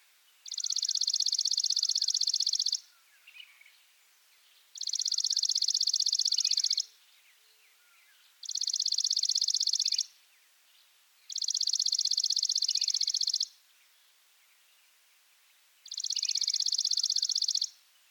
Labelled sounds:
Chipping Sparrow (Spizella passerina)
- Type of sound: song